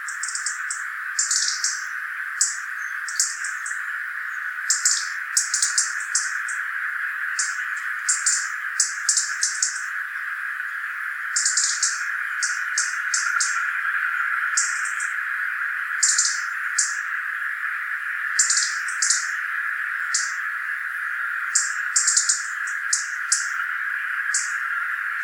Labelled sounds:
European Robin (Erithacus rubecula)
- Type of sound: call